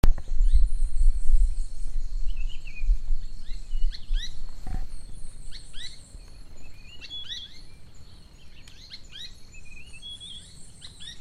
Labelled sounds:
Azara's Spinetail (Synallaxis azarae)
- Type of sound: song
- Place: Reserva La Romera, Sabaneta, Antioquia, Colombia
- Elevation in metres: 1900
- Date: 2019-02-19 07:00
- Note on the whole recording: I think a male and female singing. Male usually closer to recorder. Potentially two males but they seemed pretty friendly with each other